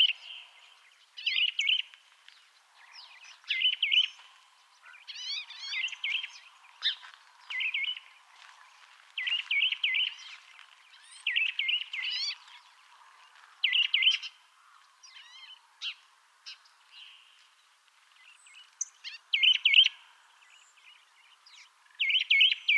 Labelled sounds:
Crissal Thrasher (Toxostoma crissale)
- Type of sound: call